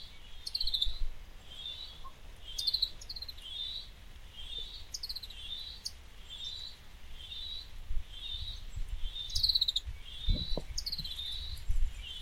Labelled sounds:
Grey-capped Greenfinch (Chloris sinica)
- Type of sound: call
- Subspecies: sinica
- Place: Chengdu Shi, Sichuan Sheng, China
- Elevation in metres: 1000
- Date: 2018-04-02 10:00